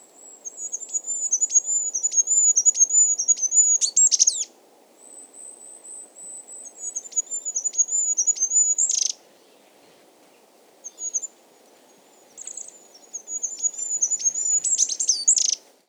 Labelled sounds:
Goldcrest (Regulus regulus)
- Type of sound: call, song
- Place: Bäcksjön, Umeå, Västerbottens län, Sweden
- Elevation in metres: 70
- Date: 2017-05-11 09:00